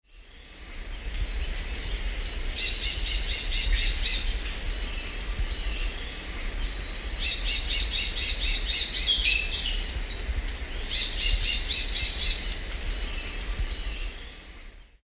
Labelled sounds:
Lesser Greenlet (Pachysylvia decurtata)
- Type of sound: alarm call
- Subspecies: minor
- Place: Esmeraldas: Playa de Oro, village and vicinity, Río Santiago, Ecuador
- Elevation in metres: 60
- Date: 1997-03-03